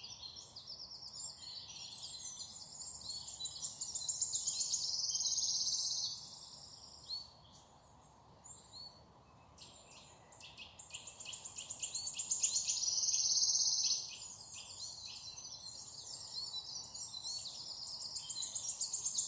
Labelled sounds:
Wood Warbler (Phylloscopus sibilatrix)
- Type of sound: song